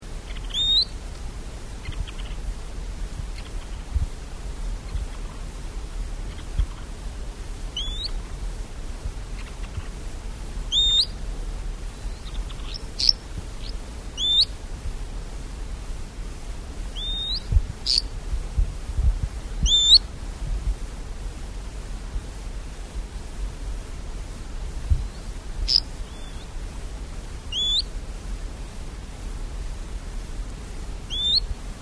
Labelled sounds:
Scribble-tailed Canastero (Asthenes maculicauda)
- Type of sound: call
- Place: Cerro Alto de Minas (camp), Tariquia, Tarija, Bolivia
- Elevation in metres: 3350
- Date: 1992-10-17 13:00
- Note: I am not absolutely convinced that the scratchy calls were also made by this species. In fog and drizzle